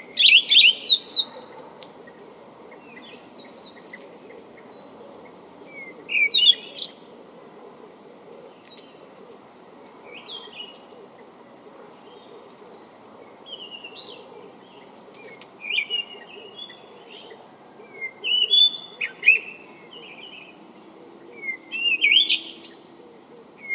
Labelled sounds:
Cape Robin-Chat (Cossypha caffra)
- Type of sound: song